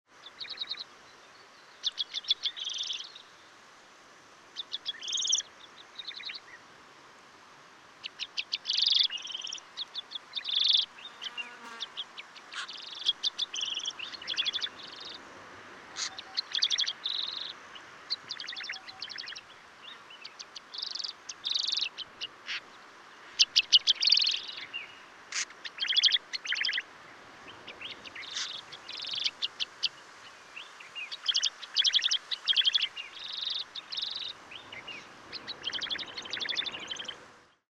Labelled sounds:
Stout Cisticola (Cisticola robustus)